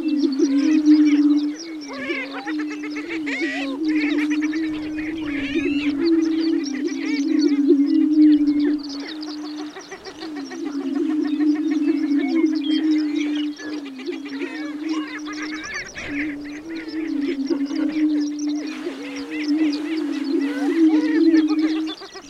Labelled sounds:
Greater Prairie Chicken (Tympanuchus cupido)